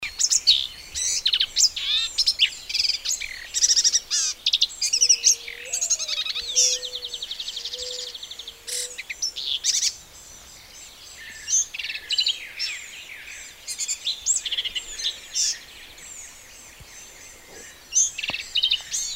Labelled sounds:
Black-capped Vireo (Vireo atricapilla)
- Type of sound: song
- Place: Kerr Wildlife Management Area, Kerr County, Texas, United States
- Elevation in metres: 650
- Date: 2013-06-28 06:30
- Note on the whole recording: Singing in a low bush. There are good few seconds of Northern Mockingbird at the end I didn't edit out